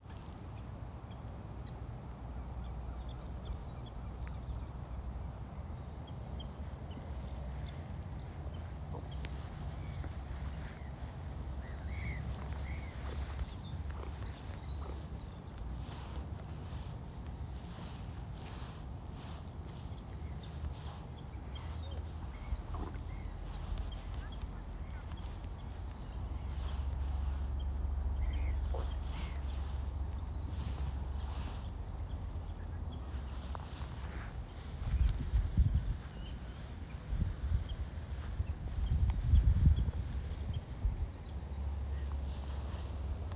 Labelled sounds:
Water Rail (Rallus aquaticus)
- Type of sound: alarm call, call
- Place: Apex Lake (near Burnham-on-Sea), Somerset, England, United Kingdom
- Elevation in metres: 10
- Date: 2024-01-31 14:56